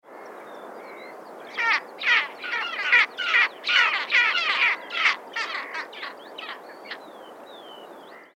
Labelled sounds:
Great Skua (Stercorarius skua)
- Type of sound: call, flight call
- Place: Runde, Norway
- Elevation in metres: 140
- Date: 2018-05-24